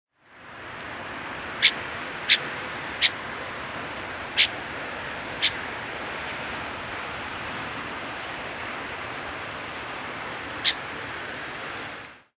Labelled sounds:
Grey-crowned Rosy Finch (Leucosticte tephrocotis)
- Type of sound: call
- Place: Sandia Crest, Bernalillo County, New Mexico, United States
- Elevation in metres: 3200
- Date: 2013-01-27 09:07
- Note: at bird feeders